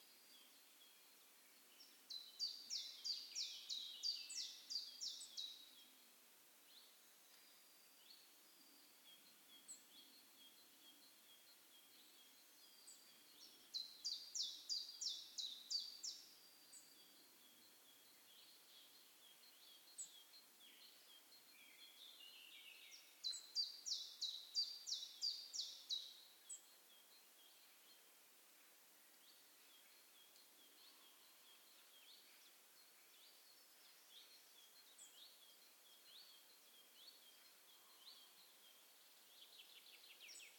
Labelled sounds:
Common Chiffchaff (Phylloscopus collybita)
- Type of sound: song
- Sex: male
- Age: adult
- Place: La Porte-du-Der, Haute-Marne, Grand Est, France
- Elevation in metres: 170
- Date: 2021-04-18 10:41
- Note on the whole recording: Filtre passe-haut. Forêt, spécimen en hauteur, un peu mobile. Temps nuageux